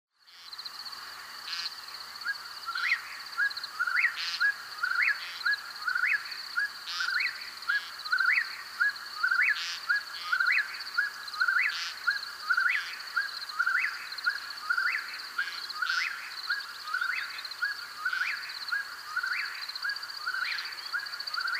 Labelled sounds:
Eastern Whip-poor-will (Antrostomus vociferus)
- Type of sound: song
- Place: Kennebunk Plains Preserve, York County, Maine, United States
- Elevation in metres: 40
- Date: 2013-05-18 08:42